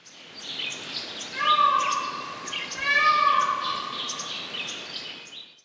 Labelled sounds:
Indian Peafowl (Pavo cristatus)
- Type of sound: call
- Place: Bardia National Park, Bheri, Mid-Western Region, Nepal
- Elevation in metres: 160
- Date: 2013-01-09 10:00